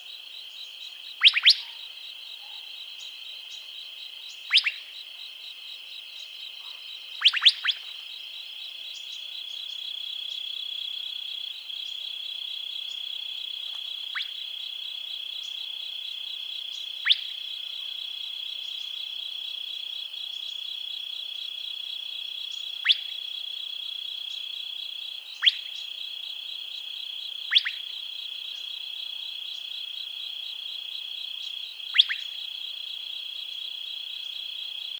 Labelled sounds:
Curve-billed Thrasher (Toxostoma curvirostre)
- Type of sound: call